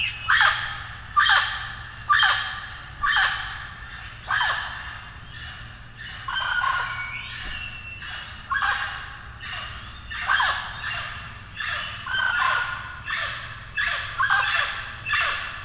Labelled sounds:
Southern Mealy Amazon (Amazona farinosa)
- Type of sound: call
- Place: CICRA, PE, Peru
- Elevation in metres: 350
- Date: 2007-10-10 05:40
- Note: Habitat: Aguajal (Mauritia palm swamp). Weather: Hot, humid. Perch height: 20m. Distance to observer: 20m. Id-ed by: Voice. Sex of main vocalizer: ?. Number vocalizing: 1